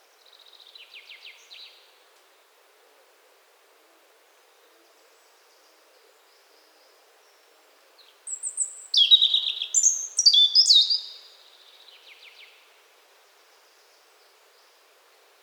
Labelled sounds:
European Robin (Erithacus rubecula)
- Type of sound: song